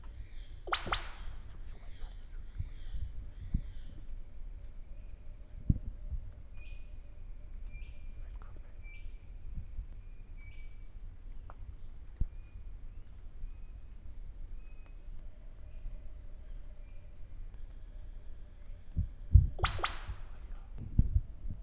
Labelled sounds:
Black Sicklebill (Epimachus fastosus)
- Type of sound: song
- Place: Rondon Ridge, Mount Hagen, Dei District, Western Highlands Province, Papua New Guinea
- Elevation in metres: 2700
- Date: 2016-03-13 06:30
- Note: Time between two calls shortened (10 s). Volume slightly increased